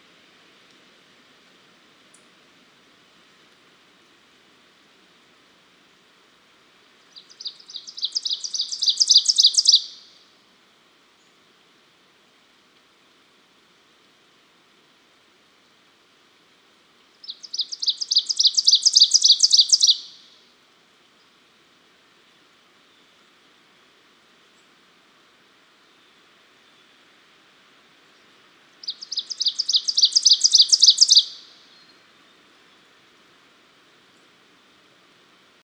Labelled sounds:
Ovenbird (Seiurus aurocapilla)
- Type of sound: song